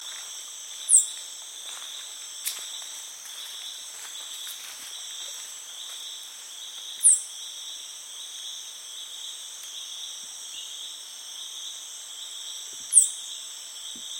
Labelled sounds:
Blue Dacnis (Dacnis cayana)
- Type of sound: song
- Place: Kourou, piste de la Montagne Plomb, French Guiana
- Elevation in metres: 10
- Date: 2019-04-30 10:30